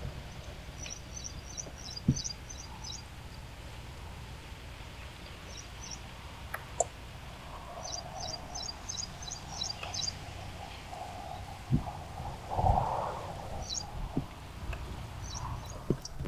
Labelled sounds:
Delicate Prinia (Prinia lepida)
- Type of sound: song